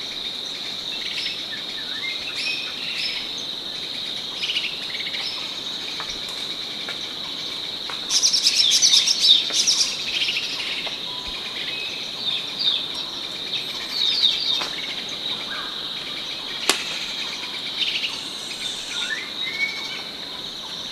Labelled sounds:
Tanzanian Illadopsis (Illadopsis distans)